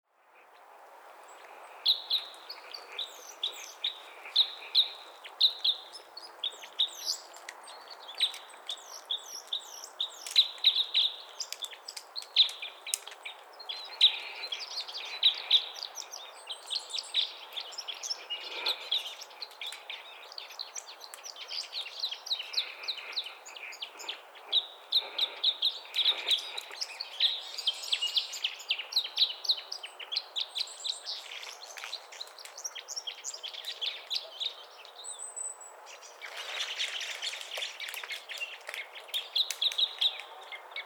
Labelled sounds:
Red Crossbill (Loxia curvirostra)
- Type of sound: call, song, excitement call
- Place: Gmina Wieczfnia Kościelna (near Cegielnia Lewicka), mławski, mazowieckie, Poland
- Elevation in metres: 160
- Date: 2014-02-19 11:00